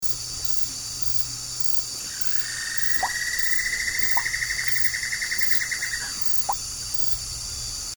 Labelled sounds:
Cinnamon-throated Woodcreeper (Dendrexetastes rufigula)
- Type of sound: song
- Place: Finca El Gomo/ Vd Samaritana - Piamonte, Cauca, Colombia
- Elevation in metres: 260
- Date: 2021-05-22 17:30